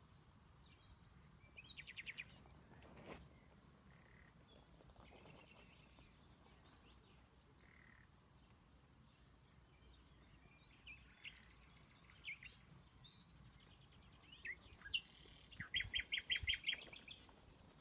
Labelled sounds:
Common Nightingale (Luscinia megarhynchos)
- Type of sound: song